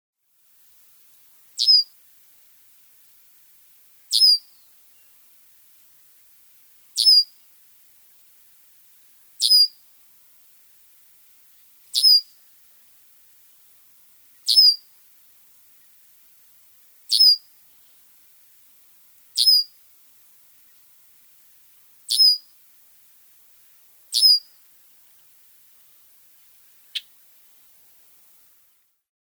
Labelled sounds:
Red-winged Blackbird (Agelaius phoeniceus)
- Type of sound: call
- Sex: male
- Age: adult
- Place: 10th Ave & Utica Ave, Kings County, California, United States
- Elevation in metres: 60
- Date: 2022-04-07 06:22